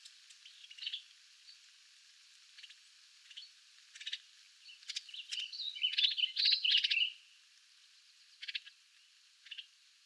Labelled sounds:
Audubon's Warbler (Setophaga auduboni)
- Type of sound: song